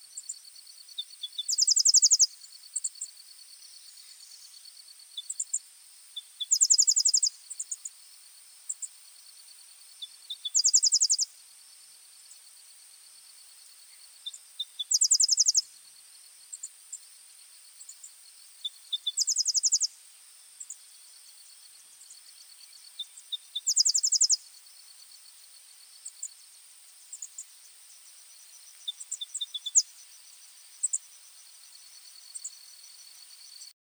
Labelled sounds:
Rufous-winged Sparrow (Peucaea carpalis)